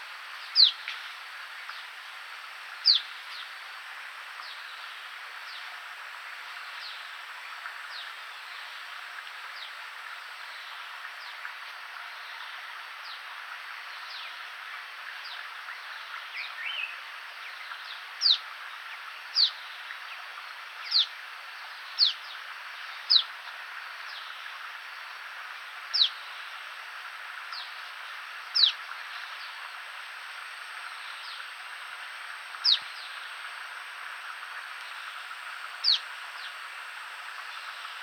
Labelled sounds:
Common Tailorbird (Orthotomus sutorius)
- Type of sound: song